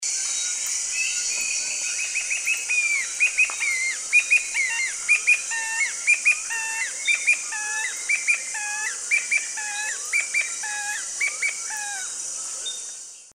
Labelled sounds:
Brown-banded Puffbird (Notharchus ordii)
- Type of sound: duet, song
- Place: Cristalino Jungle Lodge, MT, Brazil
- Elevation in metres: 250
- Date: 2003-11-30 17:49
- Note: Terra firme forest. Spontaneous